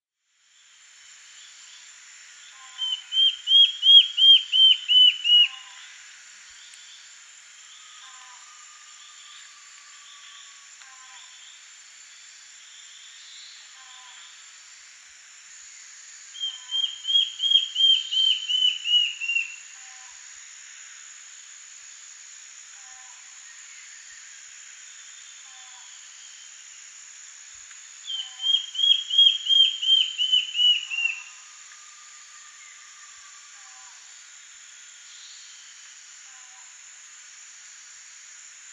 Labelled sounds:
Black-faced Antbird (Myrmoborus myotherinus)
- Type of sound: song
- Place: Pantiacolla Lodge, Madre de Dios, Peru
- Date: 2009-07-29 08:00
- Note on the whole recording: ID certainty 100%. (Archiv. tape 546 side A track 87 seq. A)